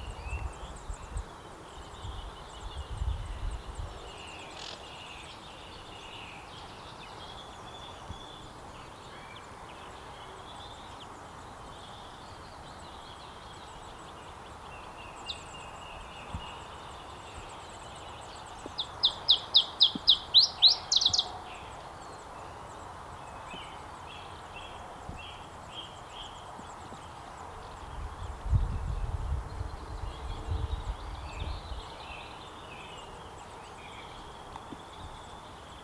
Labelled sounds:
Iberian Chiffchaff (Phylloscopus ibericus)
- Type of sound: song